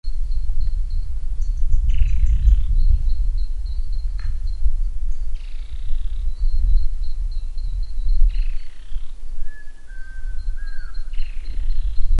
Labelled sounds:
Grey-headed Antbird (Ampelornis griseiceps)
- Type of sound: song
- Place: below Utuana, Loja, Ecuador
- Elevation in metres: 2300
- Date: 2008-03-01 11:15